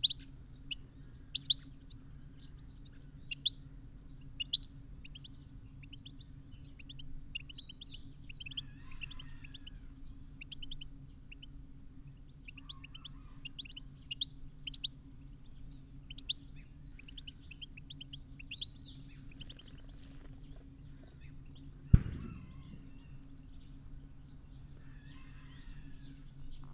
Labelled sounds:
European Goldfinch (Carduelis carduelis)